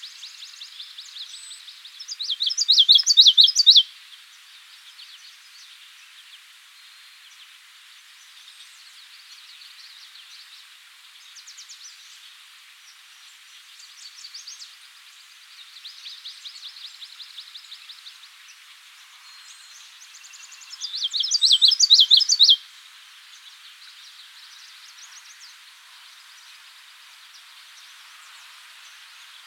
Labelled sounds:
Common Yellowthroat (Geothlypis trichas)
- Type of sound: song